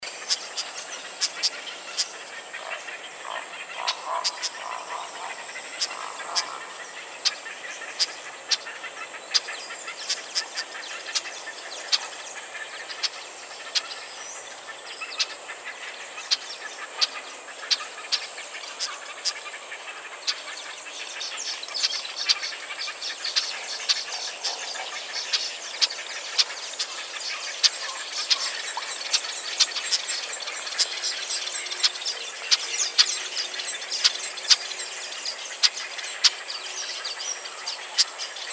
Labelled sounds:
Eastern Golden Weaver (Ploceus subaureus)
- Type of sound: call
- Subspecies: aureoflavus
- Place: Makindu (Hunter's Lodge), Kenya
- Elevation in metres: 950
- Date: 2018-11-30 11:48
- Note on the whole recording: Calling near nests at a colony